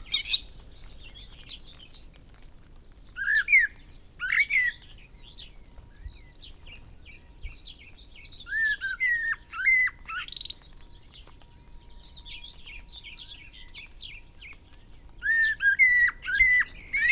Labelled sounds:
Common Blackbird (Turdus merula)
- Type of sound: song